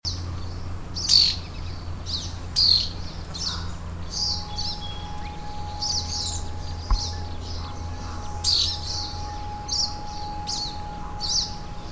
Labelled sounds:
House Wren (Troglodytes aedon)